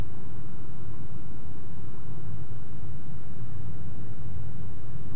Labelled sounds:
Song Thrush (Turdus philomelos)
- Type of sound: nocturnal flight call
- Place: Tory Island, County Donegal, County Donegal, Ireland
- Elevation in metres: 10
- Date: 2021-10-15 03:00